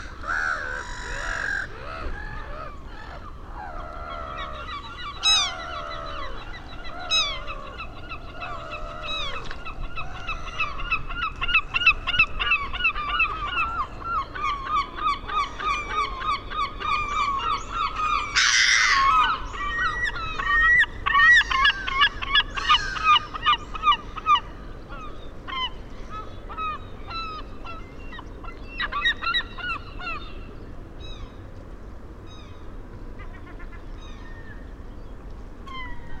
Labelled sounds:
European Herring Gull (Larus argentatus)
- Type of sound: call
- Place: Cobh, Cork, County Cork, Ireland
- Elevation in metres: 0
- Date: 2020-12-31 07:00